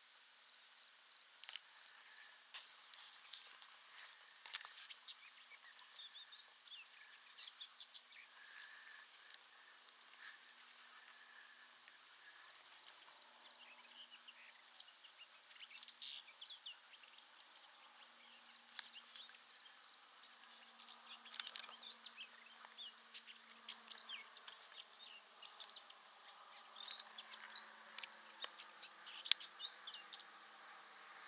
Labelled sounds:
Hume's Whitethroat (Curruca althaea)